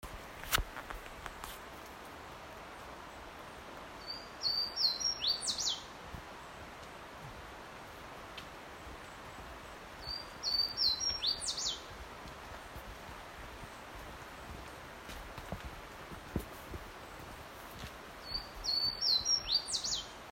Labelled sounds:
Swainson's Warbler (Limnothlypis swainsonii)
- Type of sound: song
- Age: adult
- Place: Great Smoky Mountains (near Townsend), Blount County, Tennessee, United States
- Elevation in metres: 460
- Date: 2020-06-16 05:30